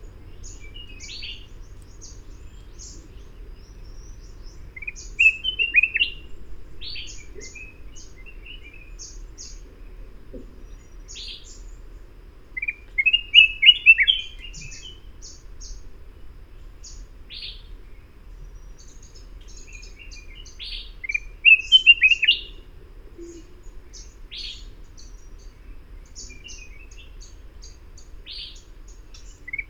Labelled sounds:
Flame-throated Bulbul (Rubigula gularis)
- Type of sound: call